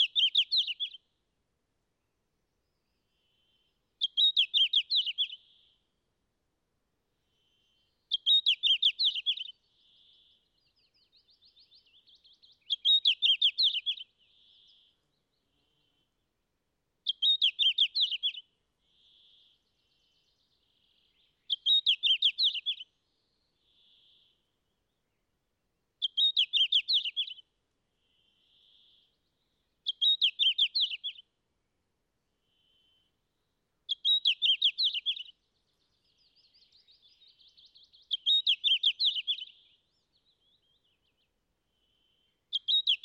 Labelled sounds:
Red-flanked Bluetail (Tarsiger cyanurus)
- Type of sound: song